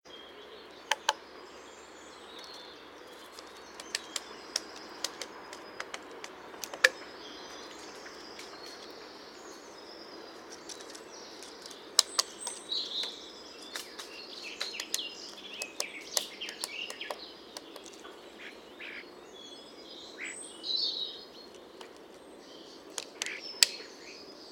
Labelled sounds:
Great Spotted Woodpecker (Dendrocopos major)
- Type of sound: call
- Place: Geel, Antwerpen, Vlaanderen, Belgium
- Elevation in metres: 20
- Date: 2020-05-07 09:05
- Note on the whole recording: Foraging bird cutting on a branch, starts calling as soon as second bird arrives. Couldn't see gender but perhaps a pair. Flew on both